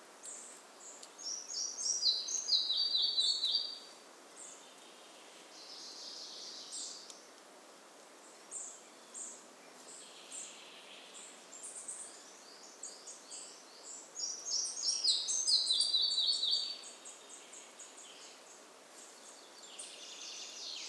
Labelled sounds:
Red-breasted Flycatcher (Ficedula parva)
- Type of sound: song